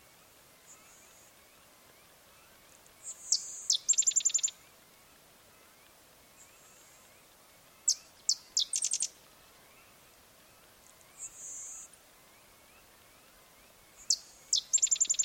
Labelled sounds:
Sedge Wren (Cistothorus stellaris)
- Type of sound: song